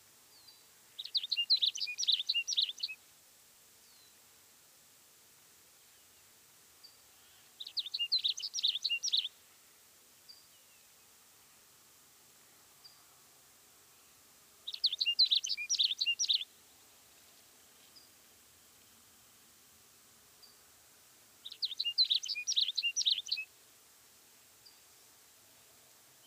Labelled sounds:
Bell's Sparrow (Artemisiospiza belli)
- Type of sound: song